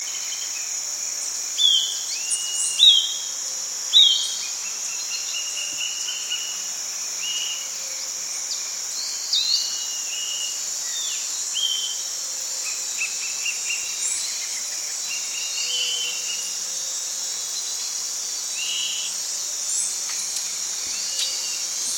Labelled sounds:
Grey-crowned Flatbill (Tolmomyias poliocephalus)
- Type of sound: song
- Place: Roura, Beauséjour, French Guiana
- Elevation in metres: 110
- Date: 2019-03-26 09:30